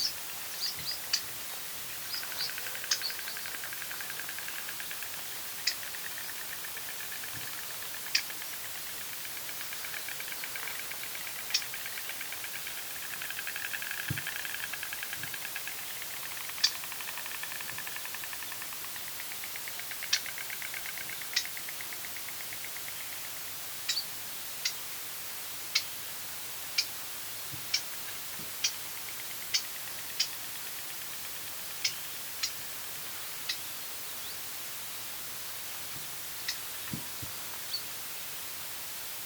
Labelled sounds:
Moustached Warbler (Acrocephalus melanopogon)
- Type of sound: call